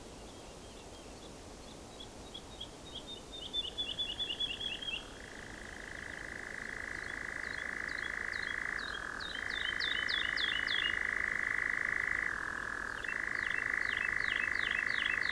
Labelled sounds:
European Nightjar (Caprimulgus europaeus)
- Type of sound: song